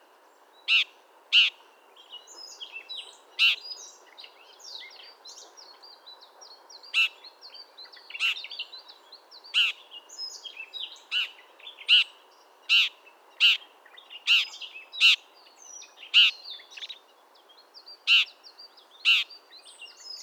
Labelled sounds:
Brown Shrike (Lanius cristatus)
- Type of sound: call
- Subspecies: cristatus
- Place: Shelekhov, Gorod Shelekhov, Irkutsk Oblast, Russian Federation
- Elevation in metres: 440
- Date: 2008-06-21 06:00
- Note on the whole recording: Atop tree in riverine shrubland and woodland, ungrazed, flower and herb rich grassland. Normalised, 24dB HP filter at 700Hz